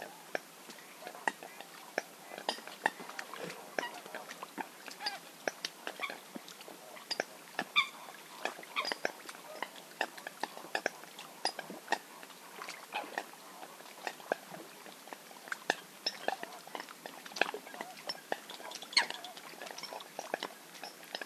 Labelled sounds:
Eurasian Coot (Fulica atra)
- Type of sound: call